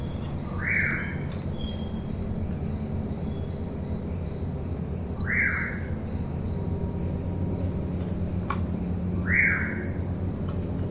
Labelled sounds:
Pauraque (Nyctidromus albicollis)
- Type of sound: song
- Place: Iranduba, Amazonas, Brazil
- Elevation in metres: 20
- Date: 2016-10-21 05:00